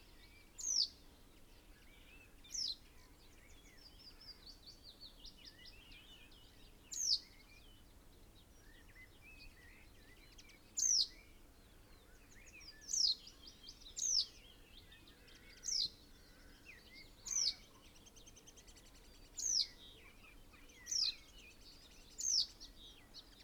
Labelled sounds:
Western Yellow Wagtail (Motacilla flava)